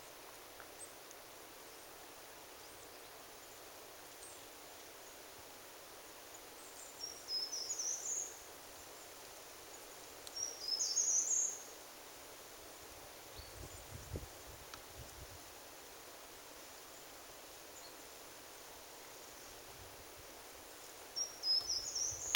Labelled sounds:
Short-toed Treecreeper (Certhia brachydactyla)
- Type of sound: call